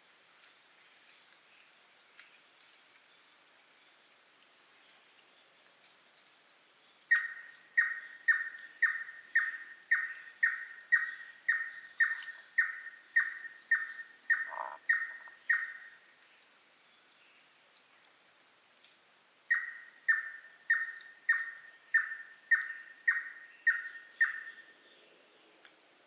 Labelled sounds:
Greater Racket-tailed Drongo (Dicrurus paradiseus)
- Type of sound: call